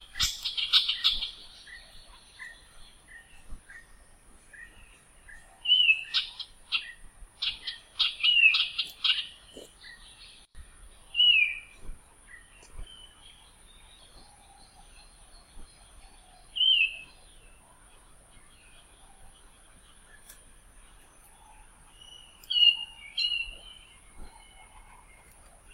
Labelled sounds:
Ochraceous Bulbul (Alophoixus ochraceus)
- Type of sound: call
- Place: Kaengkrachan, 2nd stream, Petchaburi, Thailand
- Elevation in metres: 140
- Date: 2014-03-05 11:30